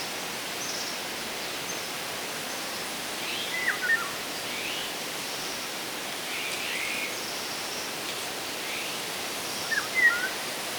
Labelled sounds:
Eurasian Golden Oriole (Oriolus oriolus)
- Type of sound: song